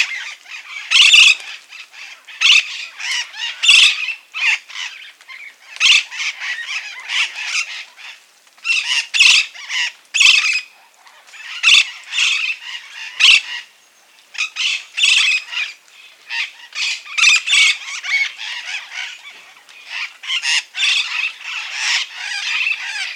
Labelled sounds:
Slender-billed Parakeet (Enicognathus leptorhynchus)